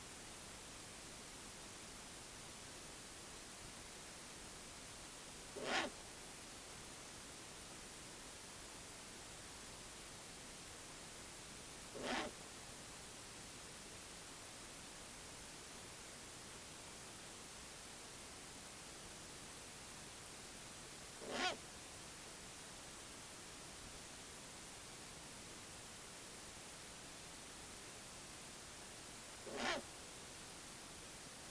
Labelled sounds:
Ural Owl (Strix uralensis)